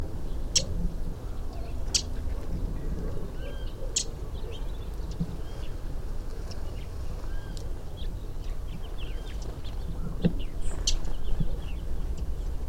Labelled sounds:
Wilson's Warbler (Cardellina pusilla)
- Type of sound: call
- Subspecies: pileolata
- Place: San Miguel de Allende, Jardin Botanico, Mexico
- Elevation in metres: 1900
- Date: 2015-11-08 10:00
- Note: wildtronics. probably young male